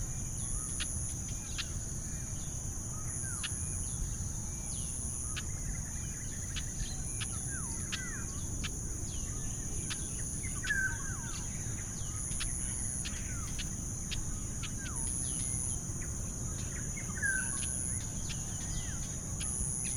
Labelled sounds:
Booted Warbler (Iduna caligata)